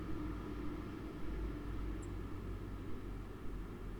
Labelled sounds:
Song Thrush (Turdus philomelos)
- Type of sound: flight call
- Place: Tychy Hetmańska (near Tychy), Tychy, śląskie, Poland
- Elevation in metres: 260
- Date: 2019-03-27 00:30